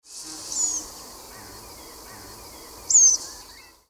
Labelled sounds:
Red-throated Pipit (Anthus cervinus)
- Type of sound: flight call
- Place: Huddinge, Stockholm, Stockholms län, Sweden
- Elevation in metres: 30
- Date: 2017-05-21 10:11